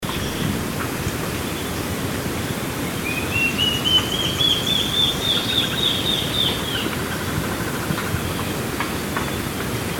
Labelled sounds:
Olivaceous Woodcreeper (Sittasomus griseicapillus)
- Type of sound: song
- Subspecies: amazonus
- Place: Zamora-Chinchipe: 3 km E Paquisha, Ecuador
- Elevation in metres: 980
- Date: 1990-09-23